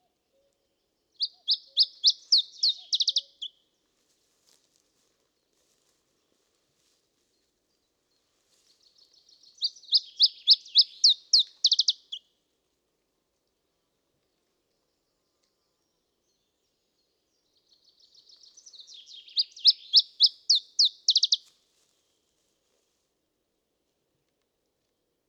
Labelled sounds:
Iberian Chiffchaff (Phylloscopus ibericus)
- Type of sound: song